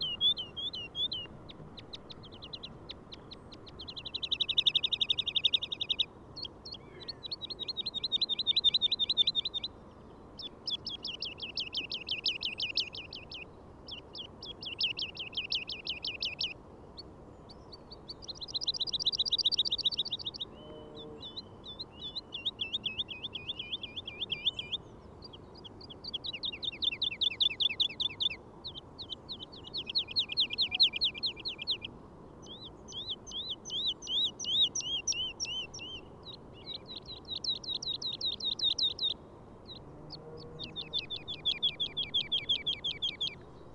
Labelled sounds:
Woodlark (Lullula arborea)
- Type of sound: song